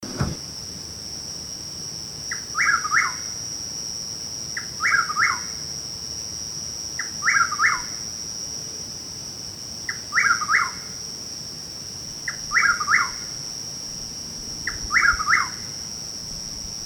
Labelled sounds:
Chuck-will's-widow (Antrostomus carolinensis)
- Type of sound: call
- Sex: male
- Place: Texas (near Austin), Travis County, Texas, United States
- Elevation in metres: 160
- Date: 2017-04-26 20:50